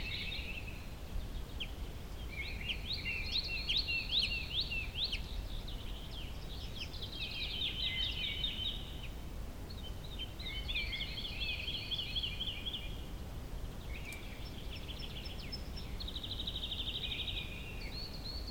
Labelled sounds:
Woodlark (Lullula arborea)
- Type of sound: song